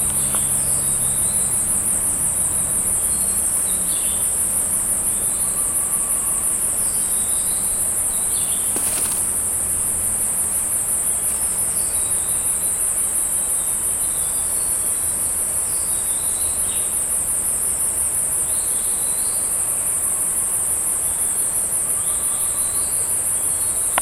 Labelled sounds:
Javan Leafbird (Chloropsis cochinchinensis)
- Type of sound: call
- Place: Cangar-Tahura Raden Soerjo, East Java, Indonesia
- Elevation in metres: 1600
- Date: 2017-09-03 06:00